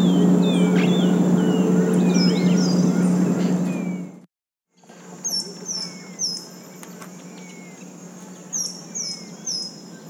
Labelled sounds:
Blue-backed Tanager (Cyanicterus cyanicterus)